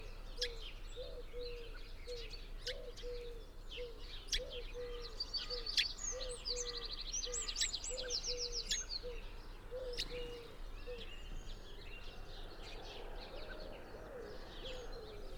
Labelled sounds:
Eurasian Tree Sparrow (Passer montanus)
- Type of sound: call
- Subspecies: montanus
- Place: Ryedale District, (near Helperthorpe), North Yorkshire, England, United Kingdom
- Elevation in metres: 80
- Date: 2021-04-03 06:59